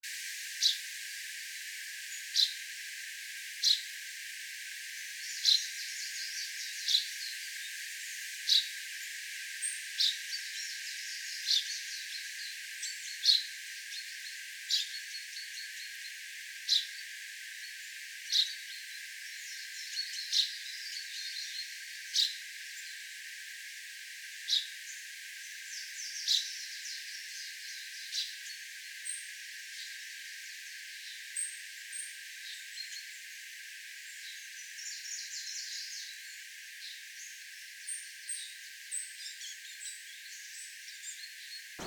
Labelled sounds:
Common Chaffinch (Fringilla coelebs)
- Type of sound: begging call
- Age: juvenile
- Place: Cheboksary, gorod Cheboksary, Республика Чувашская - Чувашия, Russian Federation
- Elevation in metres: 190
- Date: 2014-07-17 14:00